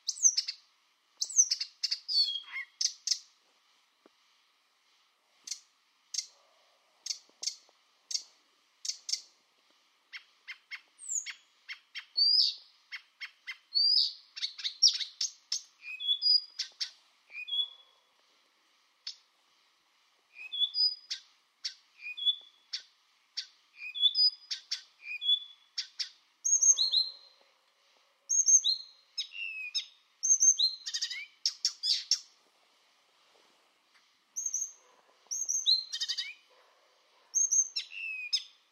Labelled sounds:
Blyth's Reed Warbler (Acrocephalus dumetorum)
- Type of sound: song